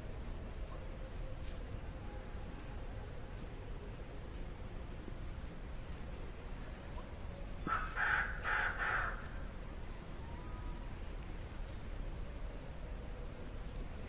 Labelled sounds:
Koklass Pheasant (Pucrasia macrolopha)
- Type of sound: call